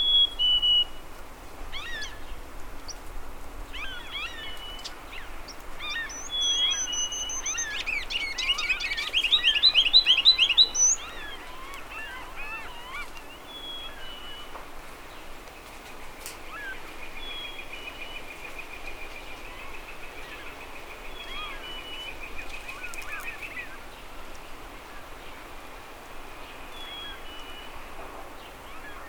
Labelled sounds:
Ruby-crowned Kinglet (Corthylio calendula)
- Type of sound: song